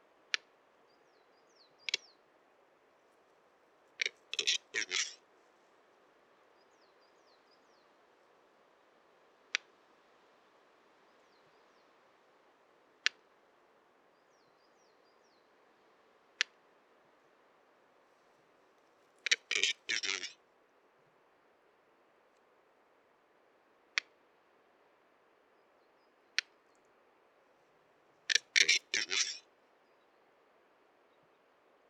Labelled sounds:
Western Capercaillie (Tetrao urogallus)
- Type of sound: song